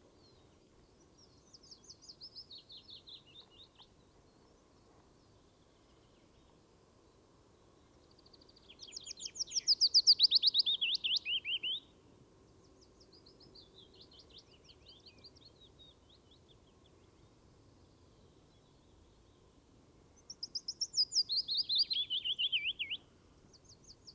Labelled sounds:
Willow Warbler (Phylloscopus trochilus)
- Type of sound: song